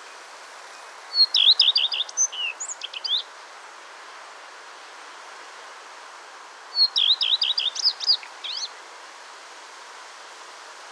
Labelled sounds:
Common Redstart (Phoenicurus phoenicurus)